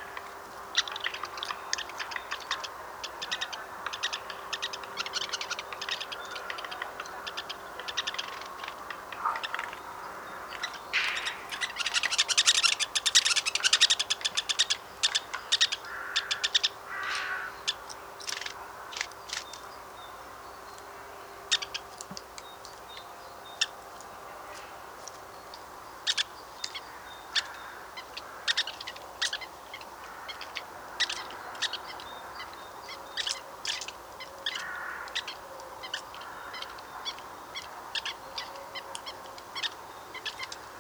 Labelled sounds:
Lesser Spotted Woodpecker (Dryobates minor)
- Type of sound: agitated calls of a pair